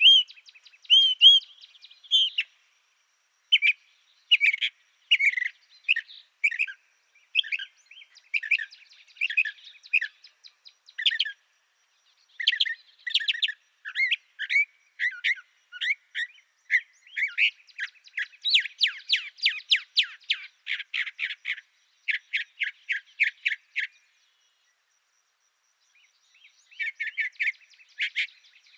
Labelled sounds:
Northern Mockingbird (Mimus polyglottos)
- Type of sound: song